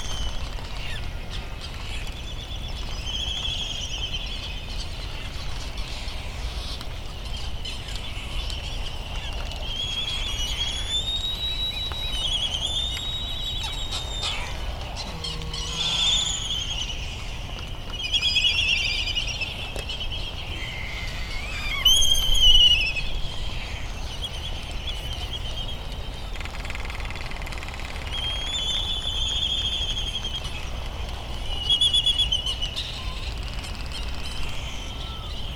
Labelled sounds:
Laysan Albatross (Phoebastria immutabilis)